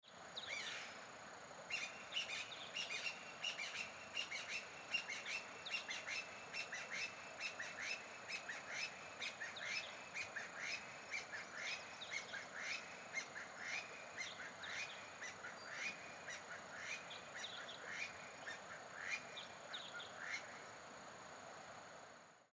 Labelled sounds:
Chinese Bamboo Partridge (Bambusicola thoracicus)
- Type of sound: song
- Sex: male
- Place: Jiang Xi, YIng Pan Xu, China
- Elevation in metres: 1200
- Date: 2023-09-13 07:00
- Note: 江西遂川县营盘圩,地主婆。